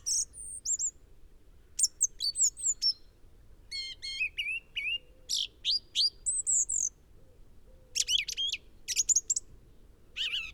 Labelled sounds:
Song Thrush (Turdus philomelos)
- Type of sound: song